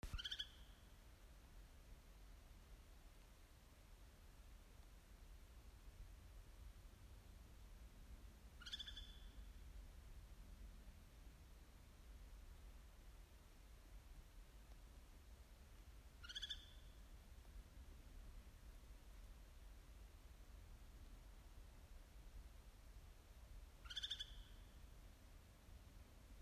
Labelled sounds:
Northern Hawk-Owl (Surnia ulula)
- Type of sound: alarm call
- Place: Visteby, Uppsala, Uppsala län, Sweden
- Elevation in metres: 30
- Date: 2019-12-26 15:20